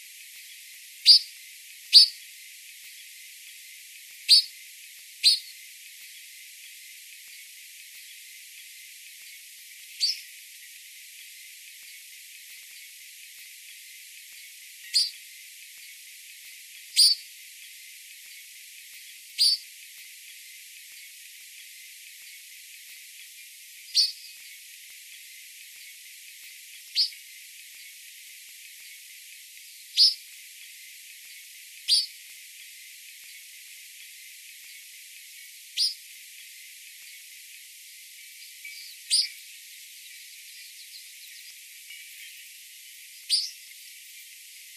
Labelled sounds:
White-winged Snowfinch (Montifringilla nivalis)
- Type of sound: call
- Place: Pyrénées National Park (near Bagnères-de-Bigorre), Hautes-Pyrénées, Midi-Pyrénées, France
- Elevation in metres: 2100
- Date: 2014-06-27 14:00